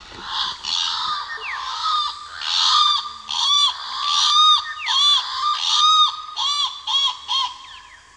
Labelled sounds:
Channel-billed Cuckoo (Scythrops novaehollandiae)
- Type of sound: call
- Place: Boompa, Fraser Coast Regional, Queensland, Australia
- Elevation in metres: 180
- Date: 2007-10-26 06:30